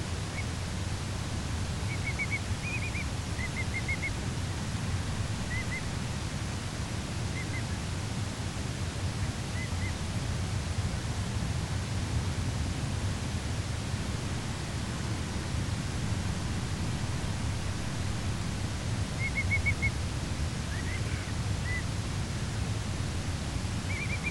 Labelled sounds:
Eurasian Whimbrel (Numenius phaeopus)
- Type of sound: nocturnal flight call